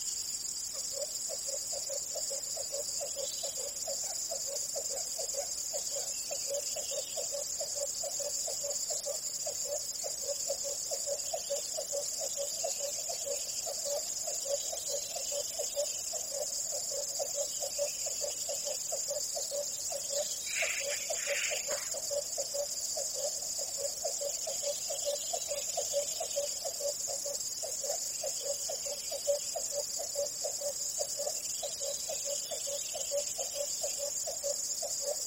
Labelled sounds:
Golden-whiskered Barbet (Psilopogon chrysopogon)
- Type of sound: call, song
- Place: Paya Maga, Sarawak, Borneo, Malaysia
- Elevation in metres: 900
- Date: 2015-04-01 11:30